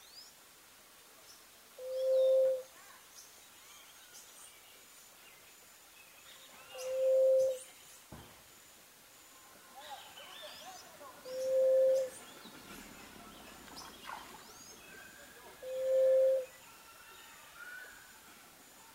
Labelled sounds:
Grey-fronted Dove (Leptotila rufaxilla)
- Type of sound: song